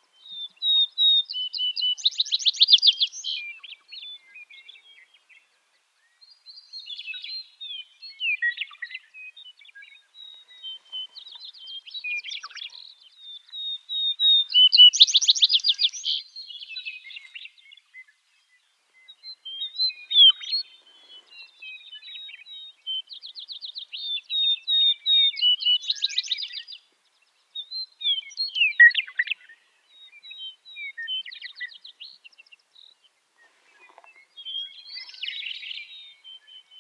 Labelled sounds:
Vesper Sparrow (Pooecetes gramineus)
- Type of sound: song